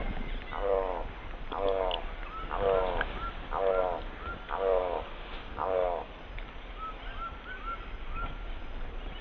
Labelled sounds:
Gould's Toucanet (Selenidera gouldii)
- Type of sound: song
- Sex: female
- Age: adult
- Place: South of Palermo, Bolivia
- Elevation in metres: 190
- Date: 2021-05-15 06:17
- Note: Very rare to see this bird in cerrado, however we were less than 500m from riverine forest